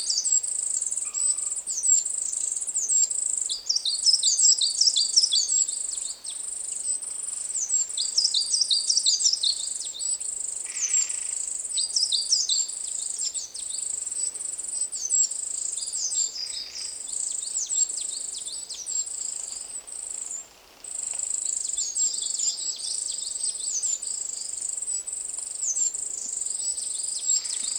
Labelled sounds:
Coal Tit (Periparus ater)